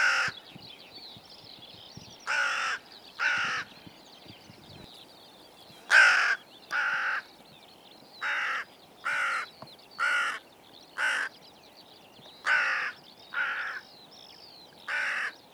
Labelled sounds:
Hooded Crow (Corvus cornix)
- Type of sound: alarm call